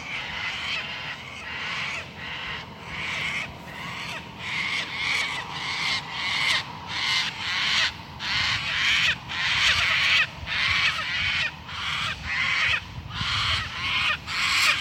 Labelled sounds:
Sulphur-crested Cockatoo (Cacatua galerita)
- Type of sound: flight call